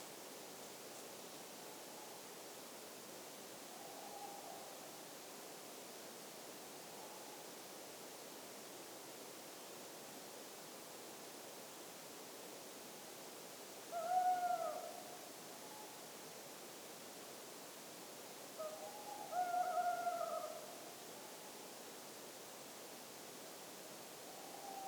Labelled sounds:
Tawny Owl (Strix aluco)
- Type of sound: song